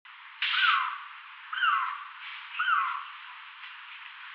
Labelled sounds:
Limpkin (Aramus guarauna)
- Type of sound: call
- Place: José de la Quintana, Santa María, Córdoba, Argentina
- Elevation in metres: 500
- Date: 2023-07-24 12:30